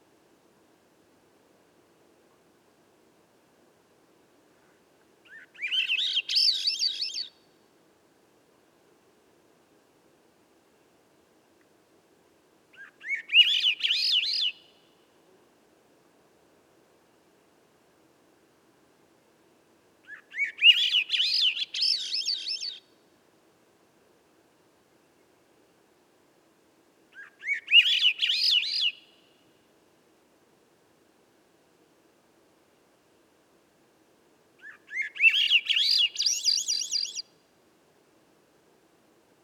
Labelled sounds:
Swainson's Thrush (Catharus ustulatus)
- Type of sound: song